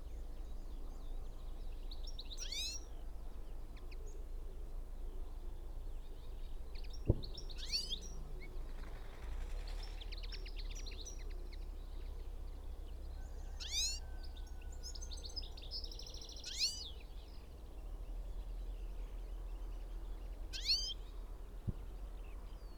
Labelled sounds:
European Goldfinch (Carduelis carduelis)